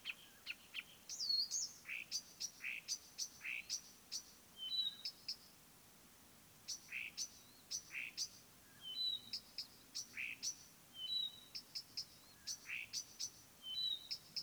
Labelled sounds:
Blyth's Reed Warbler (Acrocephalus dumetorum)
- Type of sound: song